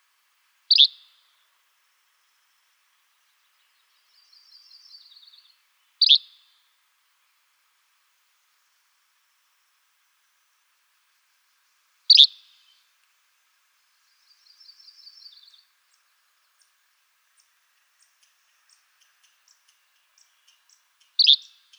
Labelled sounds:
Yellow-bellied Flycatcher (Empidonax flaviventris)
- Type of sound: song